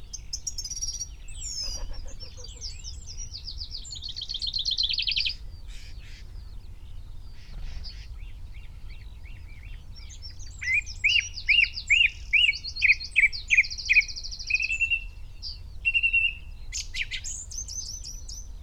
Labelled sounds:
Song Thrush (Turdus philomelos)
- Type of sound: song